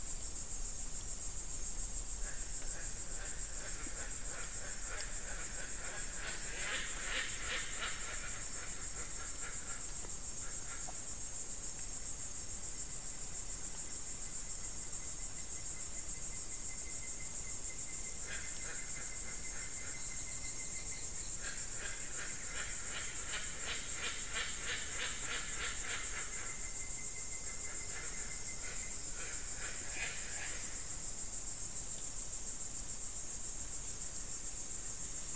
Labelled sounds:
White-thighed Hornbill (Bycanistes albotibialis)
- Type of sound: call
- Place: Lompole, Bandundu, Mai-Ndombe, Congo (Democratic Republic)
- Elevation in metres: 360
- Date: 2023-02-18